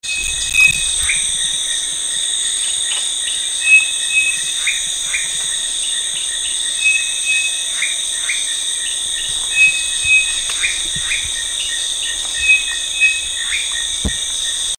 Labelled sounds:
Yellow-bellied Wattle-eye (Platysteira concreta)
- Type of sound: song
- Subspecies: graueri
- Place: Korup National Park, Cameroon
- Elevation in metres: 100
- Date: 2012-03-30
- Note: Singing after playback